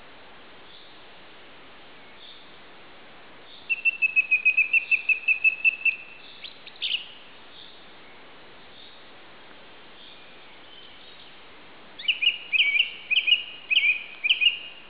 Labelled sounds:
Song Thrush (Turdus philomelos)